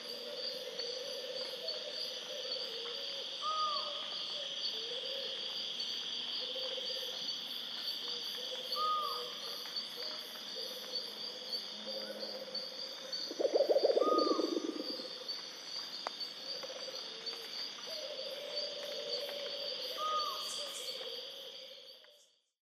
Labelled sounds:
Tawny-browed Owl (Pulsatrix koeniswaldiana)
- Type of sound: song